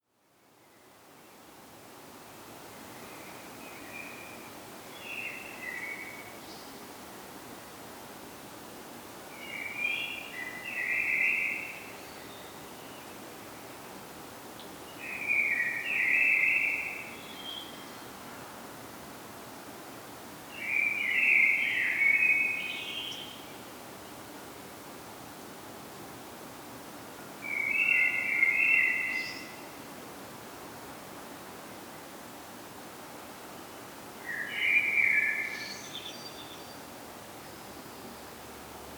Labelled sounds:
Common Blackbird (Turdus merula)
- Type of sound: song
- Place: Santa Maria, Mato Santo Espírito(near Tavira), Tavira, Faro, Portugal
- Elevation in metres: 30
- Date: 2020-02-07 05:27